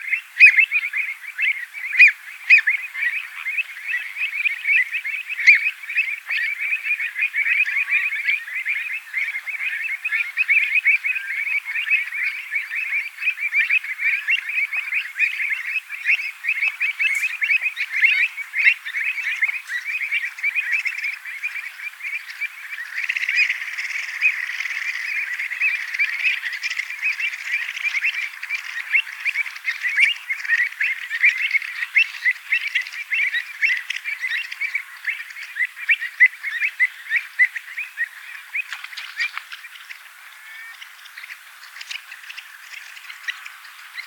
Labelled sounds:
Pied Avocet (Recurvirostra avosetta)
- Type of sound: alarm call, call
- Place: Lansargues, Hérault, Occitanie, France
- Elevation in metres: 0
- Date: 2017-03-26 17:00